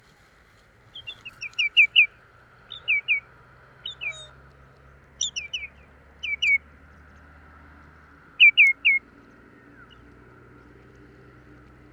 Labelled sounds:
Common Greenshank (Tringa nebularia)
- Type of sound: flight call
- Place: Hyères, Var, Provence-Alpes-Côte d'Azur, France
- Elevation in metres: 0
- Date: 2018-02-23 10:30